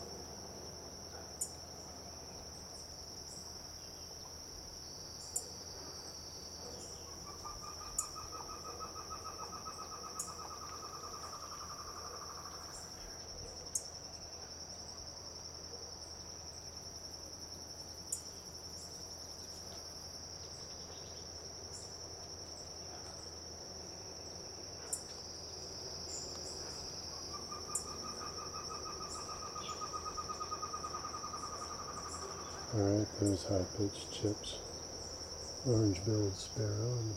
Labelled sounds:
Orange-billed Sparrow (Arremon aurantiirostris)
- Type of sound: call
- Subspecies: occidentalis
- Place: Pichincha: Mindo 1275 m, Ecuador
- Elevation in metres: 1300
- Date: 2023-10-13 16:30